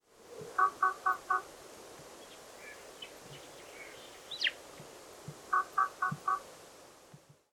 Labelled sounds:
Northern Raven (Corvus corax)
- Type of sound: call
- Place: Coll de Pal, Bagà, Catalunya, Spain
- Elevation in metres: 1900
- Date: 2019-12-08 10:00